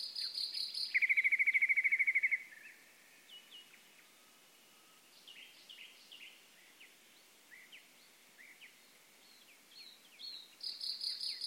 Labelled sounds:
Common Nightingale (Luscinia megarhynchos)
- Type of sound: song